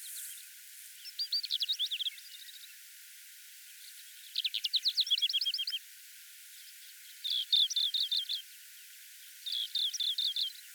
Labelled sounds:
Greater Short-toed Lark (Calandrella brachydactyla)
- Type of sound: song